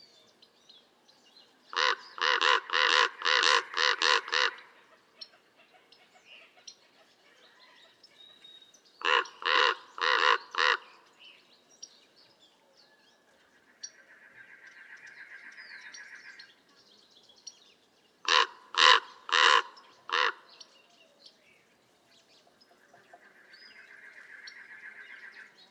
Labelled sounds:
Northern Raven (Corvus corax)
- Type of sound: call